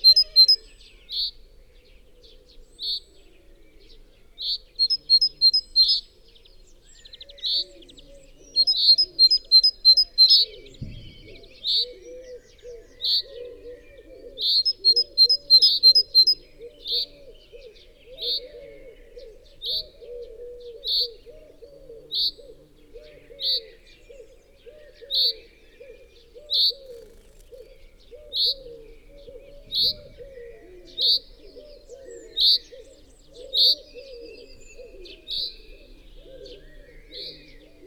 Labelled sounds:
Great Tit (Parus major)
- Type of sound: song